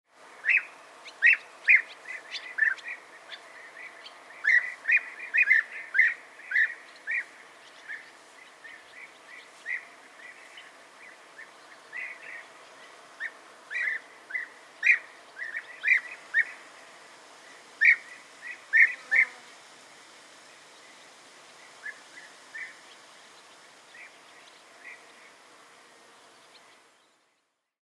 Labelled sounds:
European Bee-eater (Merops apiaster)
- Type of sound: flight call
- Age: adult, juvenile
- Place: Općina Starigrad, Zadarska županija, Croatia
- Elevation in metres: 900
- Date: 2021-08-20 10:00
- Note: migrating flock over mountains with some young still feeding by adults